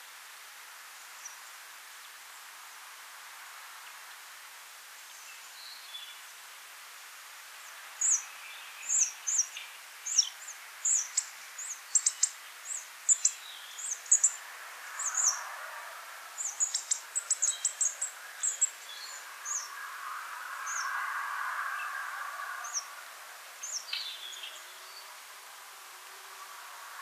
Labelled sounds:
Hawfinch (Coccothraustes coccothraustes)
- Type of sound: call, flight call, nocturnal flight call
- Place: Saint-Vincent-sur-Jard, Vendée, Pays de la Loire, France
- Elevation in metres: 10
- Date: 2021-11-06 07:06
- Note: SM4 Gain: 16 dB; Pre-Amp: 26 dB; HPF: 1 kHz Editing : Noise Reduction / High Pass Filtering 1500Hz 6 dB